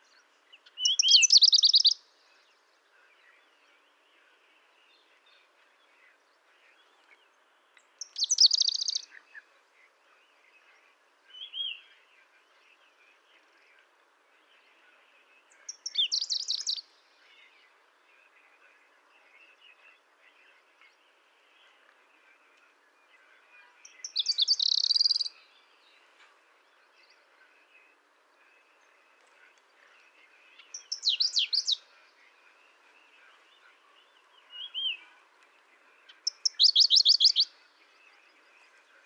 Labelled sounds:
Yellow-streaked Warbler (Phylloscopus armandii)
- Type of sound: song